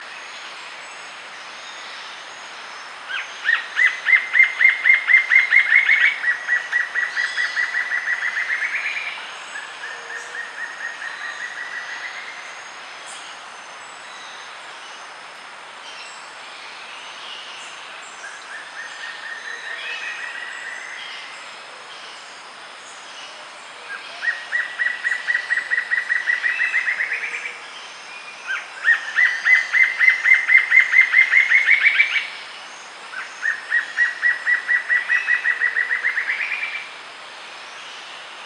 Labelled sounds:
Black-crested Antshrike (Sakesphorus canadensis)
- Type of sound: song
- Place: La Poudrière, Cayenne, French Guiana
- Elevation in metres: 0
- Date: 2018-02-28 09:30